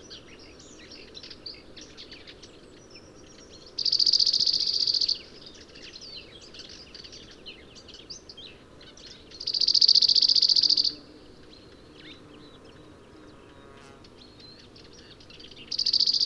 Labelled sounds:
Cirl Bunting (Emberiza cirlus)
- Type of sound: song